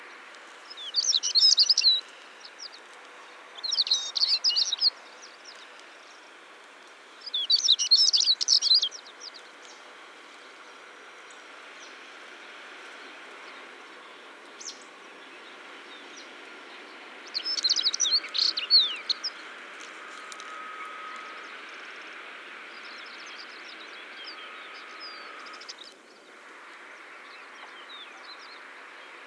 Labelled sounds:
Siberian Stonechat (Saxicola maurus)
- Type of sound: song
- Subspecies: maurus
- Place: Slyudyansky District, Irkutskaya oblast', Russian Federation
- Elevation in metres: 460
- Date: 2019-06-19 06:00